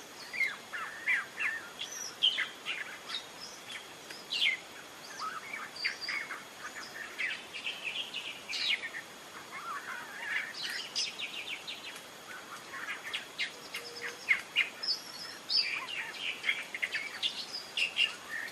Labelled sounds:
Long-tailed Mockingbird (Mimus longicaudatus)